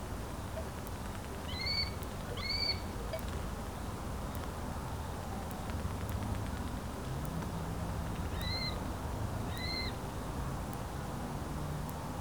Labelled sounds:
Little Grebe (Tachybaptus ruficollis)
- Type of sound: nocturnal flight call
- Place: Lasseubetat, Pyrénées-Atlantiques, Nouvelle-Aquitaine, France
- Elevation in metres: 300
- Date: 2023-07-01 00:18